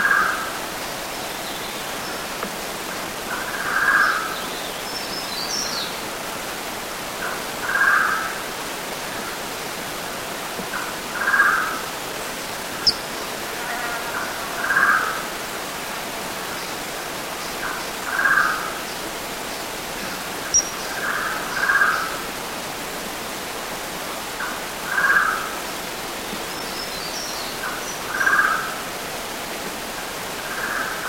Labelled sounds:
Golden-naped Barbet (Psilopogon pulcherrimus)
- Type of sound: song